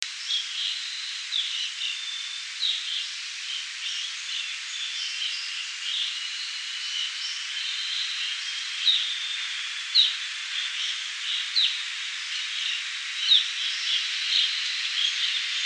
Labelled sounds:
Evening Grosbeak (Hesperiphona vespertina)
- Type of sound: call, flight call
- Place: 2310 North Wygant Street, North Portland, Multnomah County, Oregon, United States
- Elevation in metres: 60
- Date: 2019-05-05 09:43